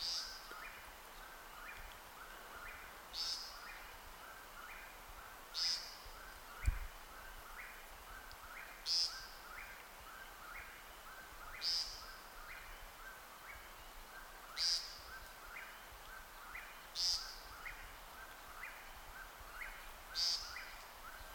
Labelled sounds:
American Woodcock (Scolopax minor)